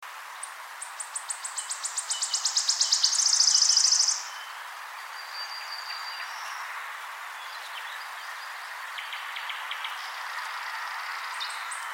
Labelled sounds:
Wood Warbler (Phylloscopus sibilatrix)
- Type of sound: call, song
- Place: Jerikonmäki, Kirkkonummi, Uusimaa, Finland
- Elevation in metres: 20
- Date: 2015-05-16 05:55